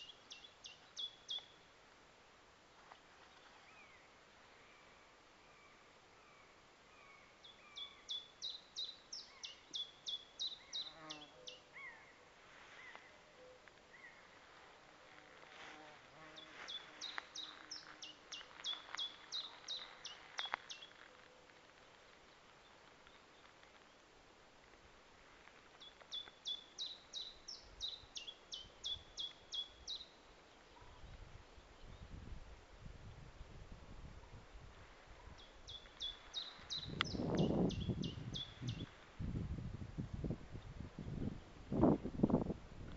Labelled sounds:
Common Chiffchaff (Phylloscopus collybita)
- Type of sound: song